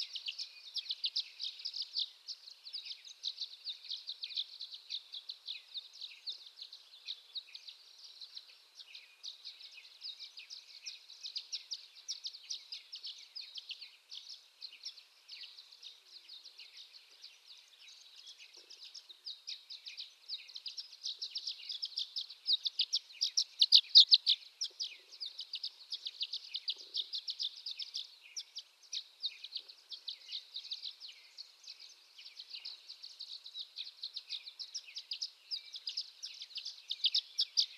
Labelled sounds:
Violet-green Swallow (Tachycineta thalassina)
- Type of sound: dawn song